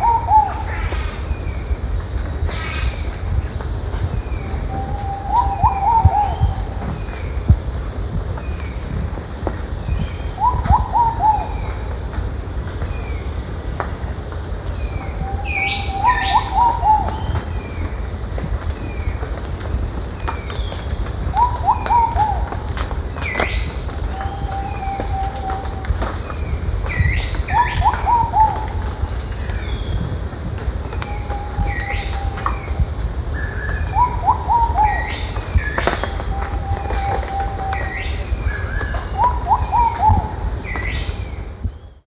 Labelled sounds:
Ruddy Pigeon (Patagioenas subvinacea)
- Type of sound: song